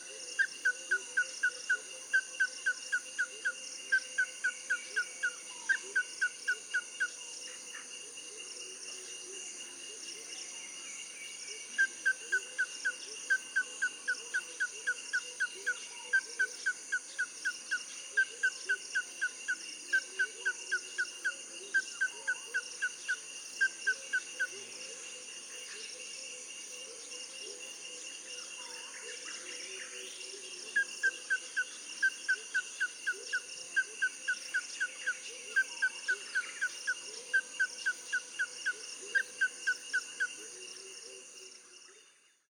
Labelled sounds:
Yellow-throated Tinkerbird (Pogoniulus subsulphureus)
- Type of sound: song